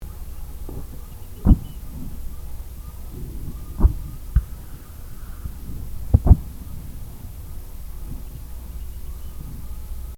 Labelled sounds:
Virginia Rail (Rallus limicola)
- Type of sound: call
- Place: Wood Buffalo (near Fort McMurray), Division No. 16, Alberta, Canada
- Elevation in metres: 260
- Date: 2015-06-27 22:00
- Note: at seconds 1 and 9, familiar call